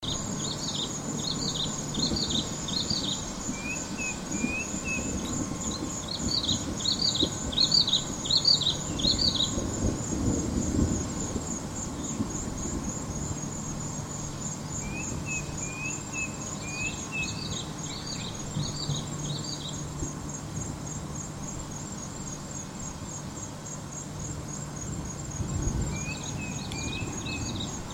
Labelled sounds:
Long-billed Crombec (Sylvietta rufescens)
- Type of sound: song
- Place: Hwange, Matabeleland North, Zimbabwe
- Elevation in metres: 950
- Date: 2014-11-16 17:00